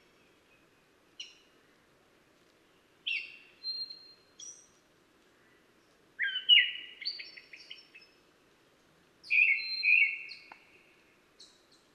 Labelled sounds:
Black Thrush (Turdus infuscatus)
- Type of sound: song